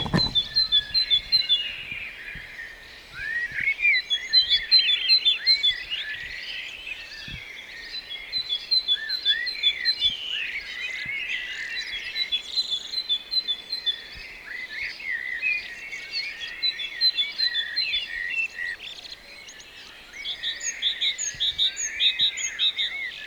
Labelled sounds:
Great Tit (Parus major)
- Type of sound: song
- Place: Gedser, Danmarksgade, Denmark
- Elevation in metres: 8
- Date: 2014-05-24 04:08
- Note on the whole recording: Unidentified call at 00:35.8 - it is so early in the morning that I do not think it is a manmade call - puzzled I am a bit like an african water rail!